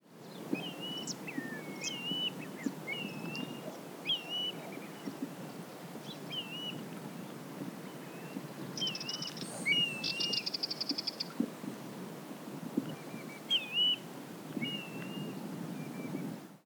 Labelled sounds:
Grey Plover (Pluvialis squatarola)
- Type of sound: call
- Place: Luz de Tavira, Tavira, Faro, Portugal
- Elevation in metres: 0
- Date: 2020-11-17 15:07